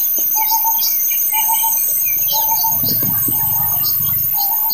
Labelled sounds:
Lineated Barbet (Psilopogon lineatus)
- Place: Chhotkei, Satkosia, Angul, Northern Division, Odisha, India
- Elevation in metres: 200
- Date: 2023-03-19 17:57